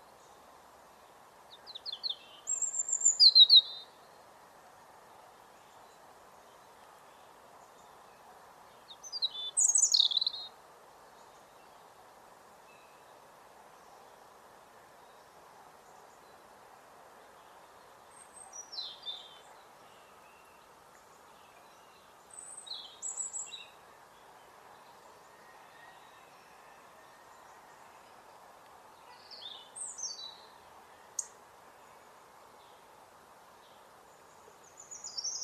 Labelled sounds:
European Robin (Erithacus rubecula)